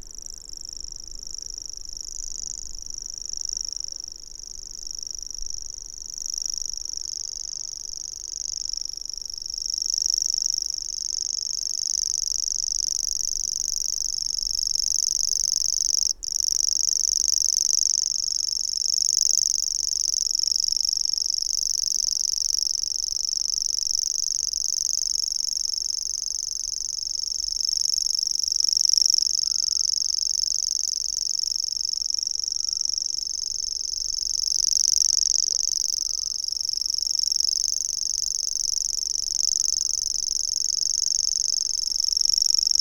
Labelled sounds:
Common Grasshopper Warbler (Locustella naevia)
- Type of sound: song